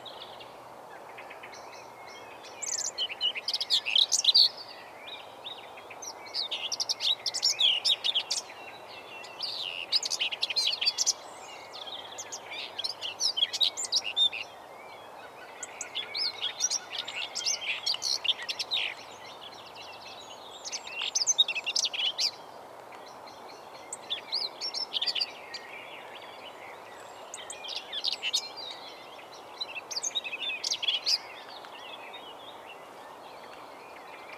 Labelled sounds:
Common Whitethroat (Curruca communis)